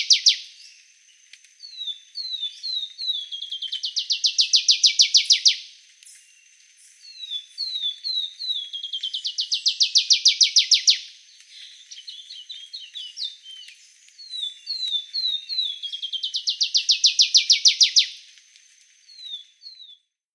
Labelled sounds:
Buff-rumped Warbler (Myiothlypis fulvicauda)
- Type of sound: song